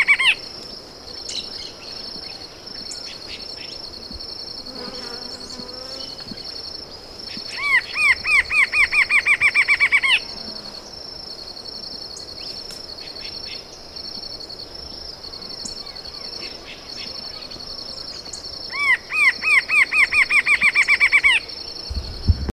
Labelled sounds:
Rufous-winged Antshrike (Thamnophilus torquatus)
- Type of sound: song